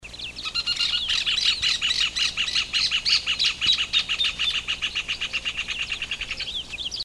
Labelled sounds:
Rufous Hornero (Furnarius rufus)
- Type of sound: song
- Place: São José da Barra, MG, Brazil
- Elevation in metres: 920